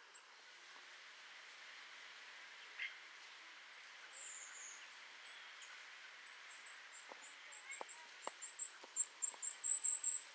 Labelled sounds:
Goldcrest (Regulus regulus)